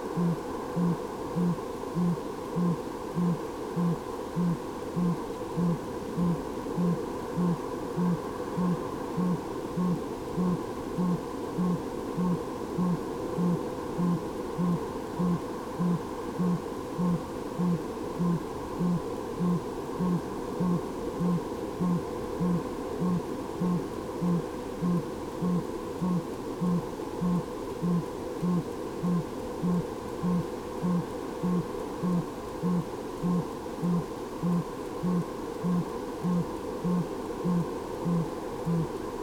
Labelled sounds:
Japanese Scops Owl (Otus semitorques)
- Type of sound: song